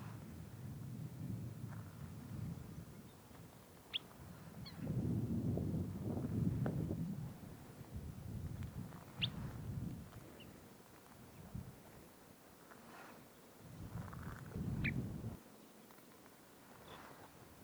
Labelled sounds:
Two-banded Plover (Charadrius falklandicus)
- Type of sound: call